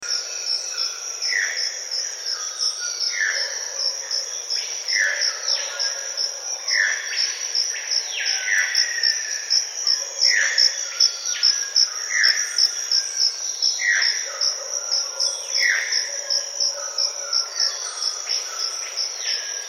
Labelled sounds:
Channel-billed Toucan (Ramphastos vitellinus)
- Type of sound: song
- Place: Presidente Figueiredo, Amazonas, Brazil
- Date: 2010-07-21 06:20